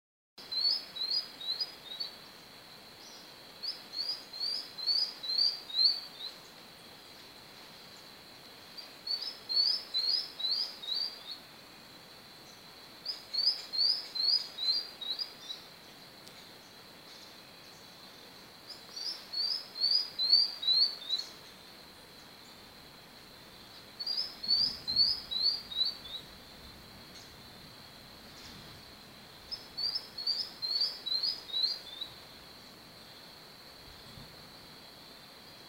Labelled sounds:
Dusky Leaftosser (Sclerurus obscurior)
- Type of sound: song
- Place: RNA Las Tangaras, Choco, Colombia
- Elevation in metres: 750
- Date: 2014-09-22 11:30